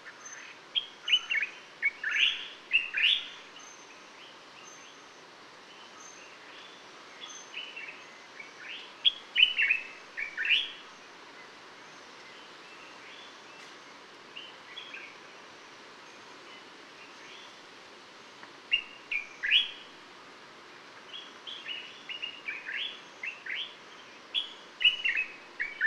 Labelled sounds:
Common Bulbul (Pycnonotus barbatus)
- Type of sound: song